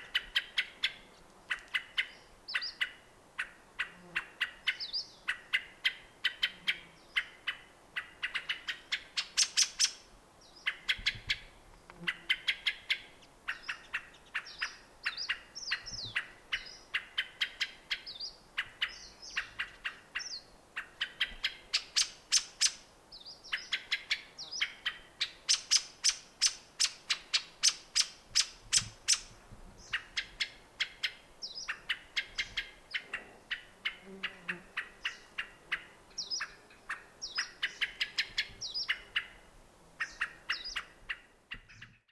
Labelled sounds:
Red-throated Thrush (Turdus ruficollis)